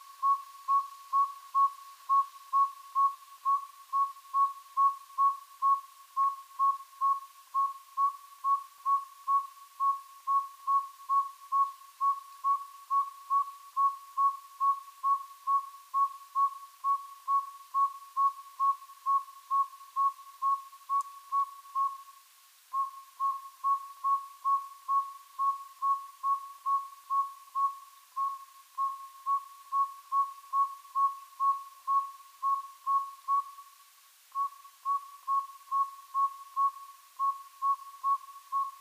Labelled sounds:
Northern Saw-whet Owl (Aegolius acadicus)